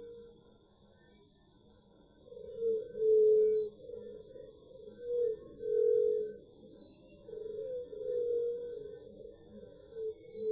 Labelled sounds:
White-tipped Dove (Leptotila verreauxi)
- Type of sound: song